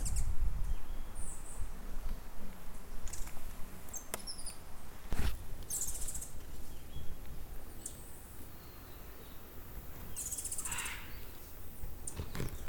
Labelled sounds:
Mangrove Hummingbird (Amazilia boucardi)
- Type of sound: song